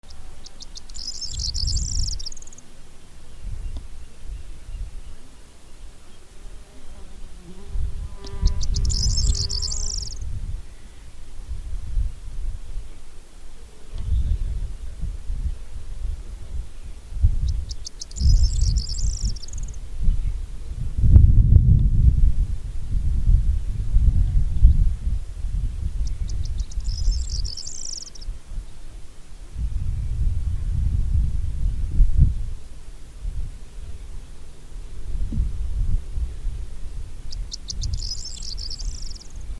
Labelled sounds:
Corn Bunting (Emberiza calandra)
- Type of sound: song
- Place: Boulmer, Northumberland, England, United Kingdom
- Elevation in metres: 4
- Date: 2017-06-19 10:00